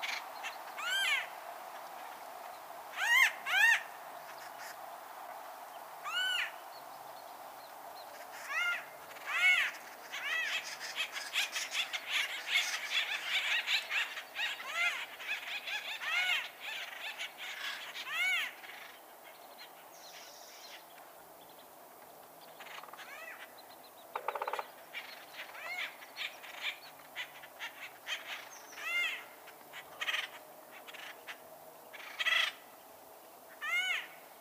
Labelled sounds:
Acorn Woodpecker (Melanerpes formicivorus)